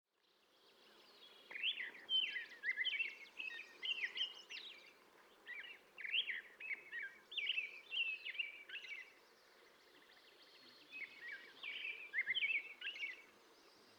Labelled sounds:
American Robin (Turdus migratorius)
- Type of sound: song
- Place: Nome, Nome Census Area, Alaska, United States
- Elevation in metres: 0
- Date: 2017-06-06 10:22